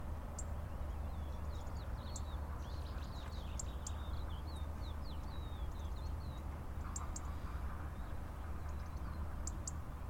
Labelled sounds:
European Robin (Erithacus rubecula)
- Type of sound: call
- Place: Alt Camp (near El Pla de Santa Maria), Tarragona, Catalunya, Spain
- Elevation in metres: 320
- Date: 2020-09-17 07:30